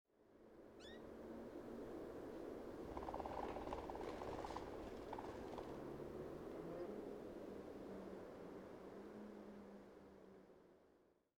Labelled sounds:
Barbary Partridge (Alectoris barbara)
- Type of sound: flushed
- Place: Chio, Tenerife, Canarias, Spain
- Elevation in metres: 700
- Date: 2016-12-25 14:55